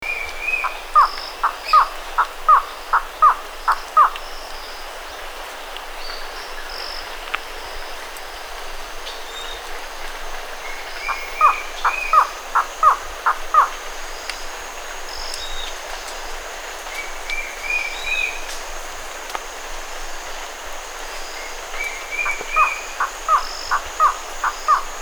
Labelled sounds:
Manu Antbird (Cercomacra manu)
- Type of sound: canto
- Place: FLONA de Carajás, Parauapebas-PA, Pará, Brazil
- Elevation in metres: 400
- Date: 2014-07-19 13:55
- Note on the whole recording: remarks:Casal visualizado; habitat:Amazônia - Centro Xingu; recorder:Sony PCM-M10; microphone:Sennheiser ME-066; volume setting:??; weather:Ensolarado